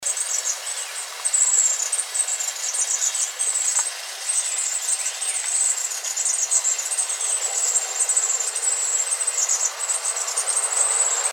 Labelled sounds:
Black-throated Bushtit (Aegithalos concinnus)
- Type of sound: call
- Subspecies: concinnus
- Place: Blue Gate Trail, nr Renai Township, Nantou County, Taiwan
- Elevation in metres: 2200
- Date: 2014-05-07 13:05